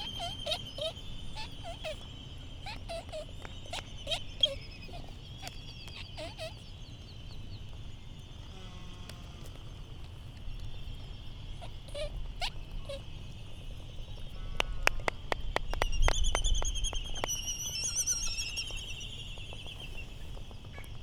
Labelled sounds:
Laysan Albatross (Phoebastria immutabilis)